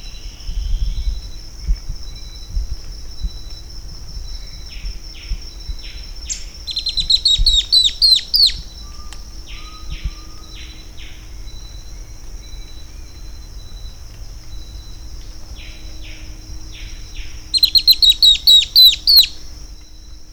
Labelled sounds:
Black-throated Antbird (Myrmophylax atrothorax)